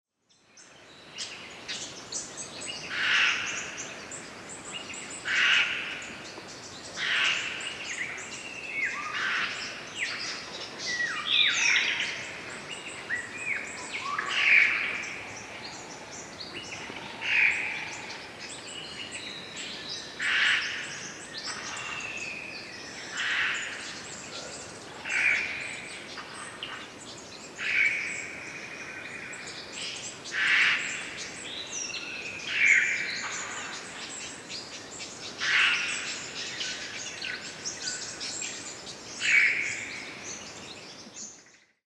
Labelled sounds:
Satin Bowerbird (Ptilonorhynchus violaceus)
- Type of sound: call
- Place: Enfield State Forest, New South Wales, Australia
- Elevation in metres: 1100
- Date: 2020-06-25 08:30
- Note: Several birds feeding on fruiting trees and calling